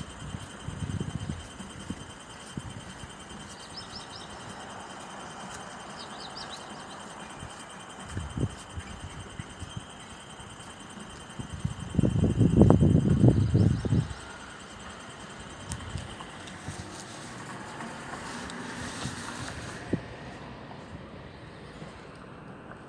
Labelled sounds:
Black Redstart (Phoenicurus ochruros)
- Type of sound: song